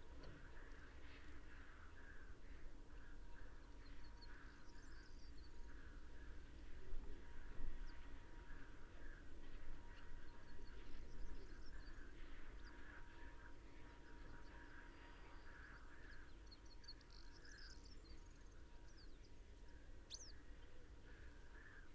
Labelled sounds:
Western Yellow Wagtail (Motacilla flava)